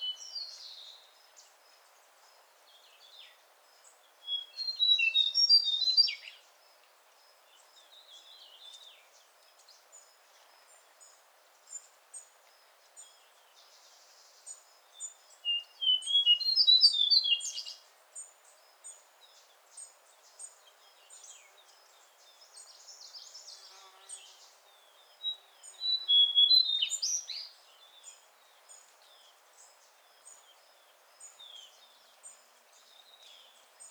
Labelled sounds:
Lesser Shortwing (Brachypteryx leucophris)
- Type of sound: song